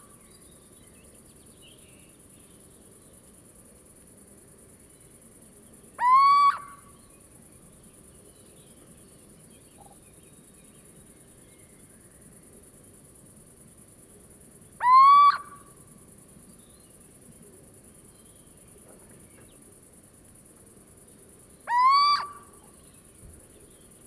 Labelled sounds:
Little Owl (Athene noctua)
- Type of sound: song